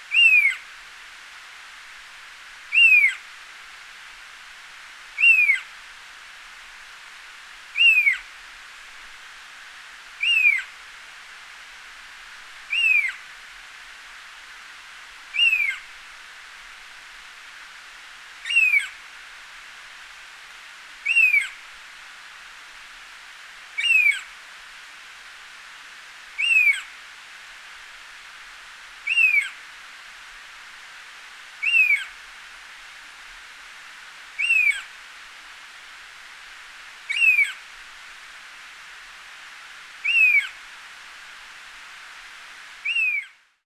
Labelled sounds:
Ocellated Tapaculo (Acropternis orthonyx)
- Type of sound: call